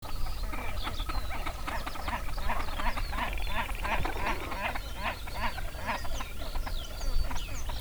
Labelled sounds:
Great Crested Grebe (Podiceps cristatus)
- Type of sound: call
- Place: Abzelilovskiy rayon, Respublika Bashkortostan, Russian Federation
- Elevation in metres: 400
- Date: 2016-05-06 07:00